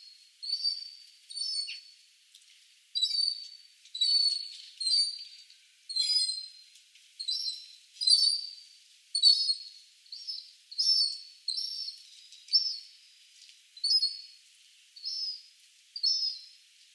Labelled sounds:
Lesser Black-backed Gull (Larus fuscus)
- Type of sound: begging call